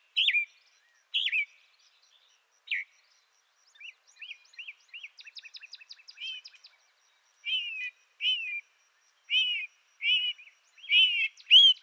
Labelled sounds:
Northern Mockingbird (Mimus polyglottos)
- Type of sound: song